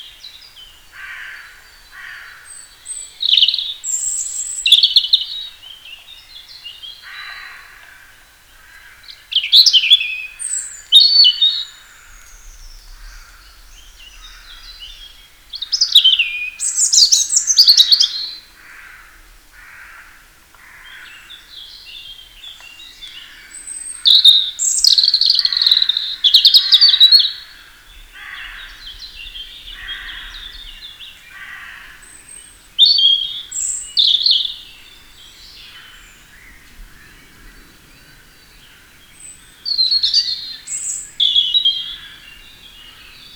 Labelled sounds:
European Robin (Erithacus rubecula)
- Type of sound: song